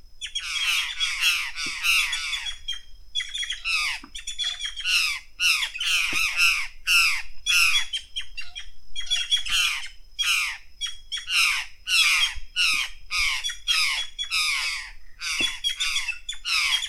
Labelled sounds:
Curl-crested Jay (Cyanocorax cristatellus)